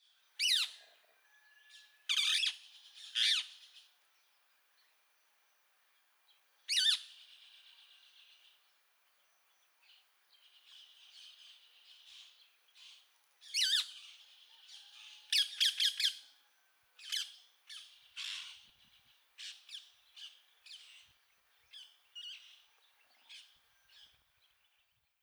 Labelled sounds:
Rose-ringed Parakeet (Psittacula krameri)
- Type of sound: call, flight call
- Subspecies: krameri
- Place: Toubacouta (mangrove), Fatick, Senegal
- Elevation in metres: 0
- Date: 2017-06-19 06:45
- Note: One bird calling while perched in a tree, then joining a small flock flying past